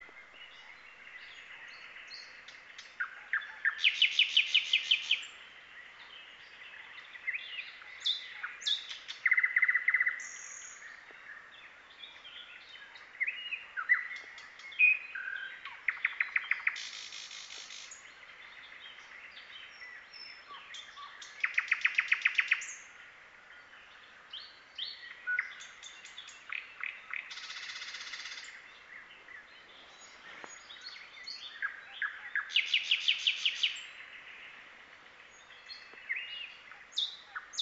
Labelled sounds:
Thrush Nightingale (Luscinia luscinia)
- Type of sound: song
- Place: Gornomariyskiy rayon, Mari El Republic, Russian Federation
- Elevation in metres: 90
- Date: 2013-05-30 02:00